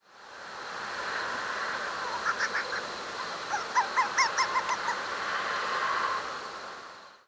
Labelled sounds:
Common Cuckoo (Cuculus canorus)
- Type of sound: nocturnal flight call
- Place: Tarnos, Landes, Nouvelle-Aquitaine, France
- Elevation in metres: 40
- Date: 2021-05-20 22:46